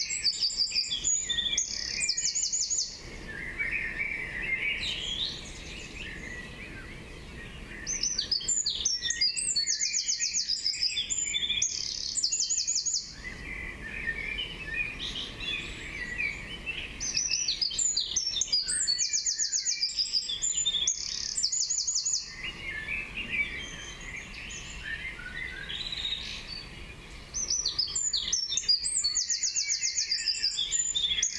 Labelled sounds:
Eurasian Wren (Troglodytes troglodytes)
- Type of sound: song